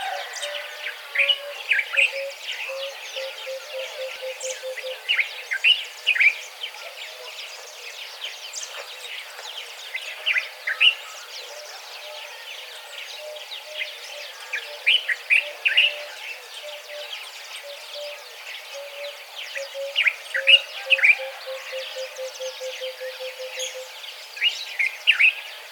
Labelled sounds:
Dark-capped Bulbul (Pycnonotus tricolor)
- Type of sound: flight call
- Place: Karatu, Arusha Region, Tanzania
- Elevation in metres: 1500
- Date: 2018-06-13 06:30